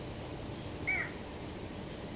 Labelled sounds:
Little Bittern (Ixobrychus minutus)
- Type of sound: call, nocturnal flight call
- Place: Arrondissement de Molsheim (near Marlenheim), Bas-Rhin, Grand Est, France
- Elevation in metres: 200
- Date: 2022-08-08 23:30